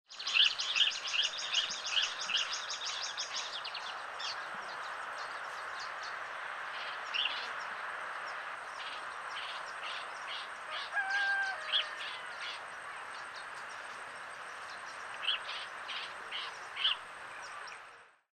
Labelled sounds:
Yellow-breasted Apalis (Apalis flavida)
- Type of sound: song
- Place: Chiengi area, Luapula province, Zambia
- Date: 2016-09-19 17:00